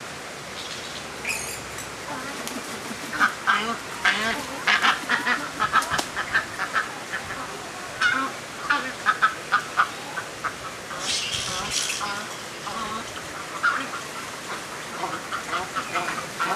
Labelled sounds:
Australian White Ibis (Threskiornis molucca)
- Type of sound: call
- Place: Royal Botanic Garden Sydney, New South Wales, Australia
- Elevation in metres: 10
- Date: 2009-08-28 14:00
- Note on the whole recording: small colony (background running water)